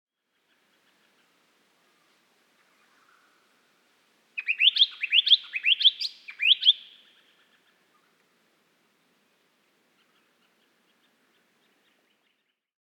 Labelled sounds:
White-plumed Honeyeater (Ptilotula penicillata)
- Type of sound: song
- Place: The Pilliga, New South Wales, Australia
- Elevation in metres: 320
- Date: 2020-06-27 08:00